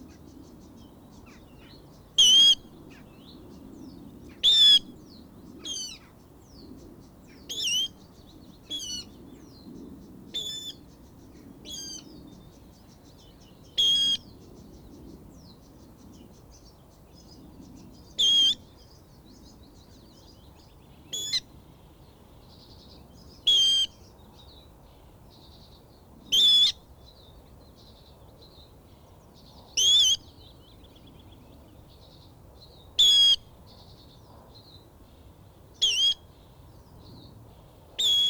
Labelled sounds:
Water Rail (Rallus aquaticus)